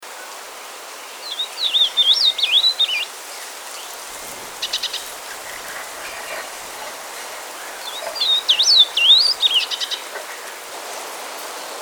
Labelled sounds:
Red-breasted Chat (Granatellus venustus)
- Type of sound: song
- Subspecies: venustus
- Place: Cañon del Sumidero, Chiapas, Mexico
- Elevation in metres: 1200
- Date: 2015-03-21 16:35
- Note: Different bird as XC260246, XC260247, XC260250